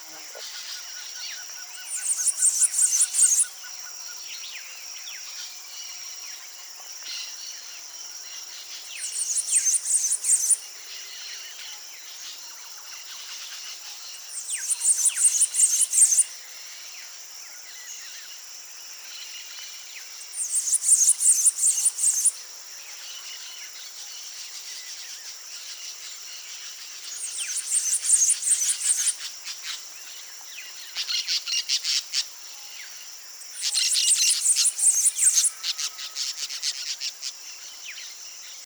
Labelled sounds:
Bananaquit (Coereba flaveola)
- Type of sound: song